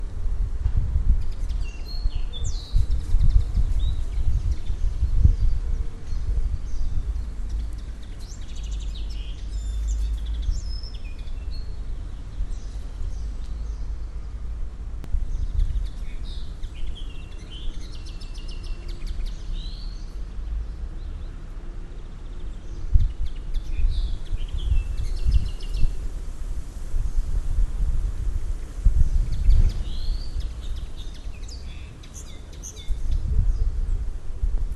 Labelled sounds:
Common Linnet (Linaria cannabina)
- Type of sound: song
- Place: Paimpol, Côtes-d'Armor, Bretagne, France
- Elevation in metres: 20
- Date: 2020-05-15 10:30